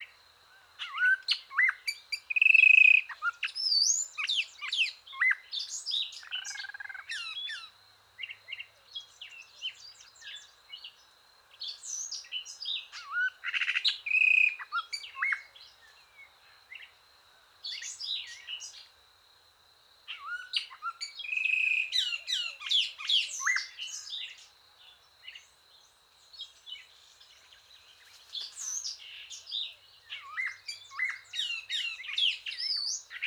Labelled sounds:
Blue Mockingbird (Melanotis caerulescens)
- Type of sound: song
- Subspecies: caerulescens
- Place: Monte Alban, Oaxaca, Mexico
- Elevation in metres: 1900
- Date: 2022-07-19 09:16